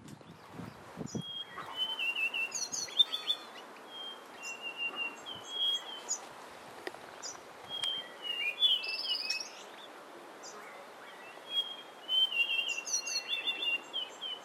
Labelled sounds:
Brown Scrub Robin (Cercotrichas signata)
- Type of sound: song